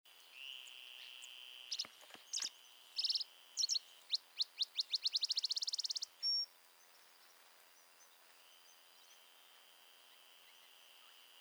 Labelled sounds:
Botteri's Sparrow (Peucaea botterii)
- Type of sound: song, high trill phrase, songs
- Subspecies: arizonae
- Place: East Turkey Creek outflow, Chiricahua Mountains, Cochise County, Arizona, United States
- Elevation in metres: 1300
- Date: 2010-08-02 07:31